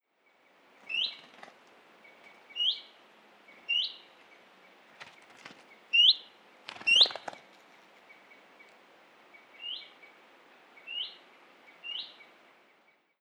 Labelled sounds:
Willow Warbler (Phylloscopus trochilus)
- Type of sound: call
- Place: Stor-Bränntjärnmyran, Vindeln Municipality, Västerbottens län, Sweden
- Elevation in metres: 220
- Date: 2021-08-16 09:00